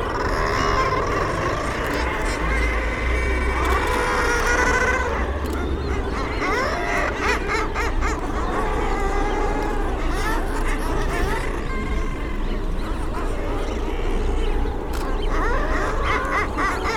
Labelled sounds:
Common Murre (Uria aalge)